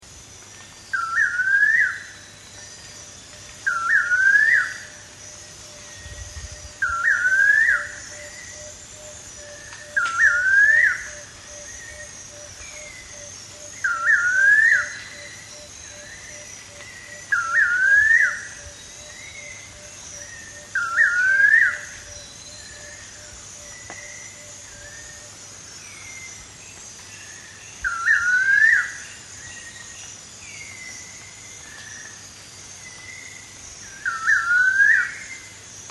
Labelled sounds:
Silky-tailed Nightjar (Antrostomus sericocaudatus)
- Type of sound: song
- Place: Tuichi-Hondo, 30 km se of Chalalan; Madidi NP, La Paz, Bolivia
- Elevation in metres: 350
- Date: 2001-03-02 6:14